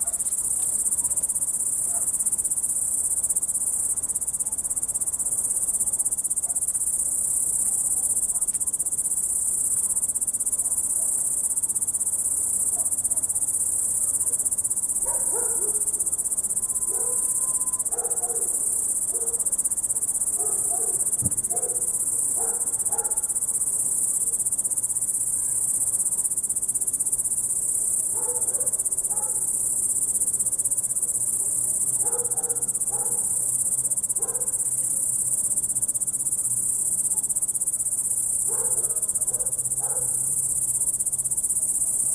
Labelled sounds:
Upland Green Bush-cricket (Tettigonia cantans)
- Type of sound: calling song